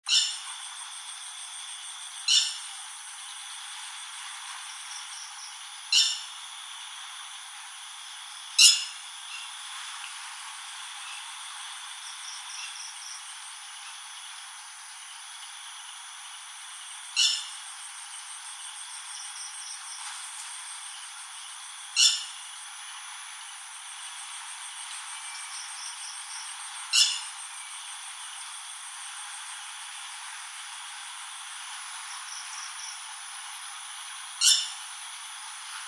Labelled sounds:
Red-wattled Lapwing (Vanellus indicus)
- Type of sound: call
- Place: Tambon Saphli, Amphoe Pathio, Chang Wat Chumphon, Thailand
- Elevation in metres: 10
- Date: 2017-10-15 22:30